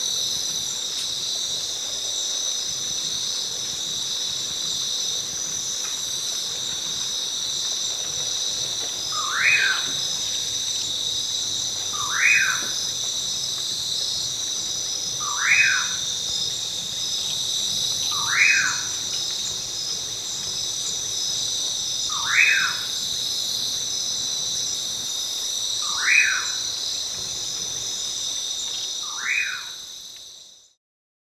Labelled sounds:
Pauraque (Nyctidromus albicollis)